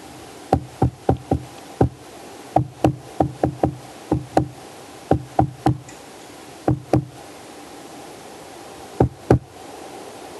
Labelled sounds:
Black Woodpecker (Dryocopus martius)
- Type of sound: drumming